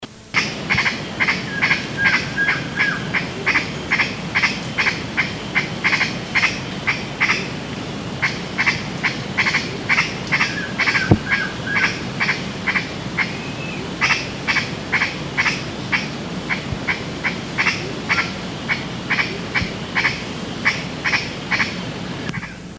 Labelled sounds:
Lettered Aracari (Pteroglossus inscriptus)
- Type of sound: song
- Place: Left bank of Rio Teles Pires, Paranaita, Mato Grosso, Brazil
- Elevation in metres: 161
- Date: 2008-09-26 07:15